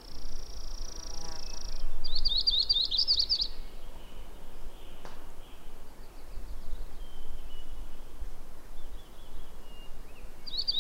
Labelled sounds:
Audubon's Warbler (Setophaga auduboni)
- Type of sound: song